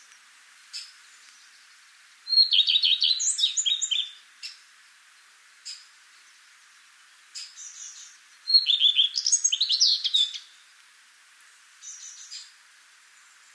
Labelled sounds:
Common Redstart (Phoenicurus phoenicurus)
- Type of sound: Song